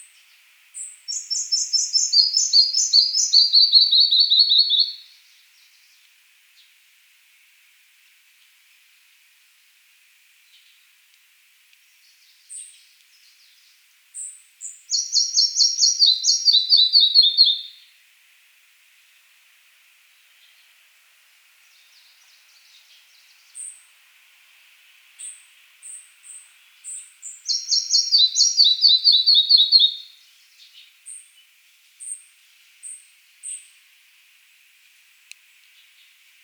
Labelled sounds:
Red-breasted Flycatcher (Ficedula parva)
- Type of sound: song